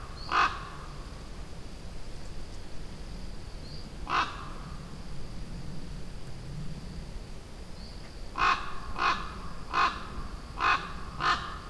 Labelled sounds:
Northern Raven (Corvus corax)
- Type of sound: call